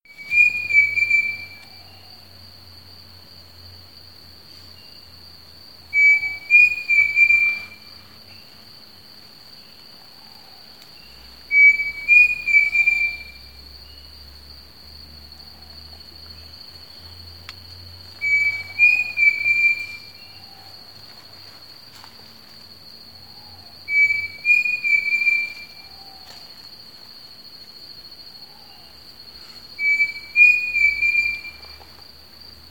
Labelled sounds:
Pavonine Cuckoo (Dromococcyx pavoninus)
- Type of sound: song
- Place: RNA Arrierito Antioqueño, Anorí, Antioquia, Colombia
- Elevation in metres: 1800
- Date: 2018-03-06 07:00